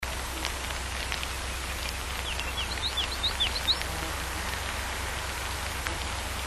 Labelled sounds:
Ruby-crowned Kinglet (Corthylio calendula)
- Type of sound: song
- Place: Hecate Island, BC, Canada
- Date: 2012-06-18 09:00